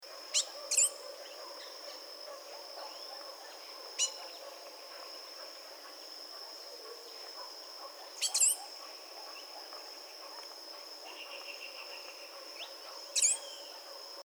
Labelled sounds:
Swallow Tanager (Tersina viridis)
- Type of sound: call, song
- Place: Reserva Ecológica dos Petroleiros, Tinguá, Nova Iguaçu, RJ, Brazil
- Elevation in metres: 100
- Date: 2015-08-05 17:00